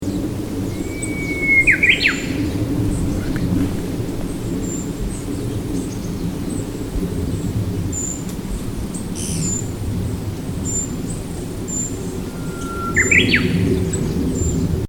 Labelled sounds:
Japanese Bush Warbler (Horornis diphone)
- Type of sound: song
- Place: Nikkō-shi, Tochigi-ken, Japan
- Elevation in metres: 1400
- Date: 2017-08-14 12:30
- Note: Recorded on the Senjogahara Marshland boardwalk with ZoomH2N. Level normalizer applied, otherwise unedited. This species was seen and recorded a short time after, doing similar calls